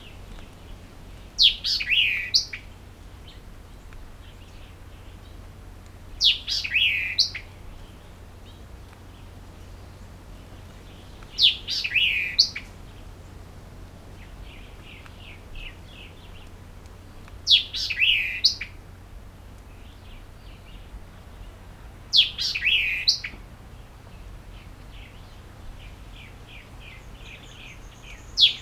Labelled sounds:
Thick-billed Vireo (Vireo crassirostris)
- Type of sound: song
- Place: Andros, Bahamas
- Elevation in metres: 10
- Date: 2010-04-26 09:30